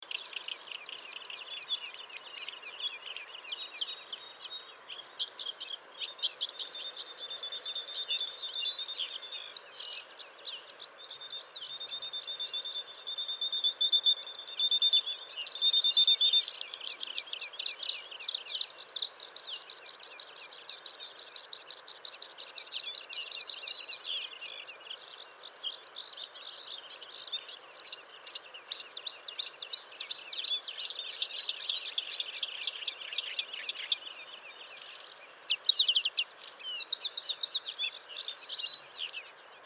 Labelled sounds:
Bluethroat (Luscinia svecica)
- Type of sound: dawn song, imitation, song
- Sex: female, male
- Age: adult
- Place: Folldal kommune, Innlandet, Norway
- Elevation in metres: 1000
- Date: 2021-06-06 04:57